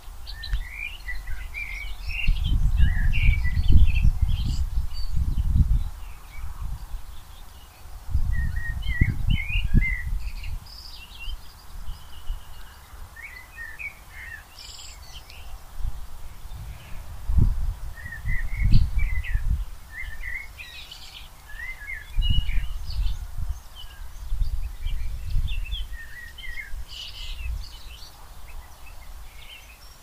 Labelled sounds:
Common Blackbird (Turdus merula)
- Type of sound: song
- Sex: male
- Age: adult
- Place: Kupina, Općina Oprisavci, Brodsko-posavska županija, Croatia
- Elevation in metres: 80
- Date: 2019-04-28 10:00